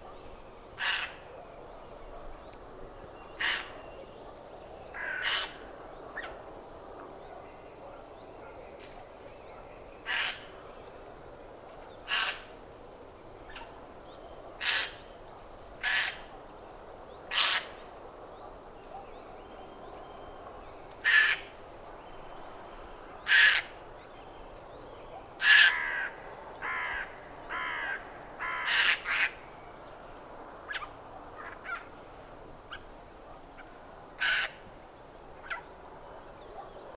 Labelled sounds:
Eurasian Jay (Garrulus glandarius)